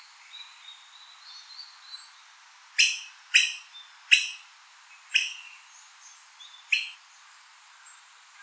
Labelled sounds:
Okinawa Woodpecker (Dendrocopos noguchii)
- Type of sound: call
- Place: Ada, Okinawa, Okinawa Prefecture, Japan
- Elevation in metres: 40
- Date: 2016-07-08 07:45